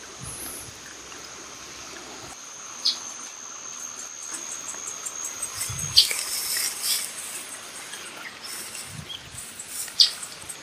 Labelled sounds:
Green Kingfisher (Chloroceryle americana)
- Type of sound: call
- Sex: female
- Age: adult
- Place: Santa Rita do Novo Destino, Goiás, Chácara Jayrson, Brazil
- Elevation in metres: 500
- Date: 2021-01-07 17:41